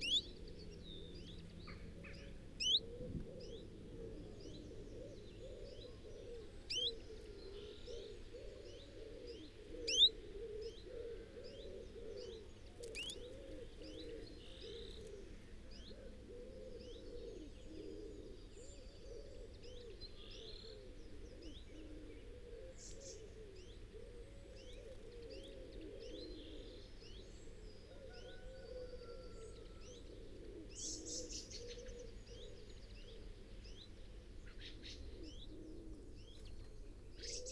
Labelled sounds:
Common Chiffchaff (Phylloscopus collybita)
- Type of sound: call